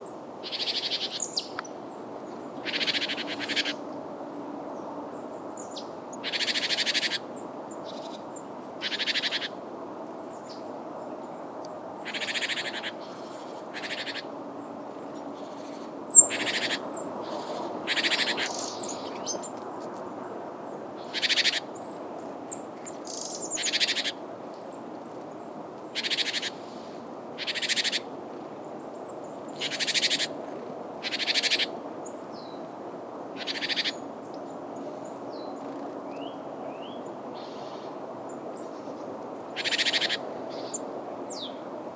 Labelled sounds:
Great Tit (Parus major)
- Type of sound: call
- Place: Augsburg - Siebentischwald - at a path, Germany
- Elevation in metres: 490
- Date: 2013-01-02 09:30
- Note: In mixed forest with high rate of bushes